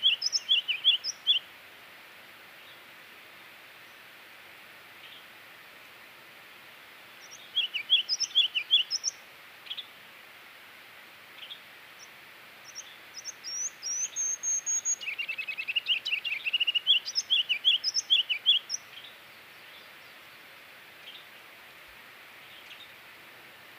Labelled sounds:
Ruby-crowned Kinglet (Corthylio calendula)
- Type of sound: song